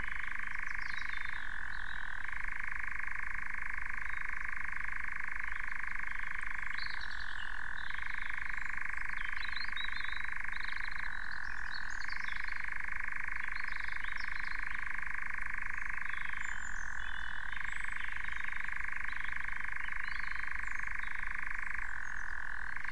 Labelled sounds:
European Nightjar (Caprimulgus europaeus)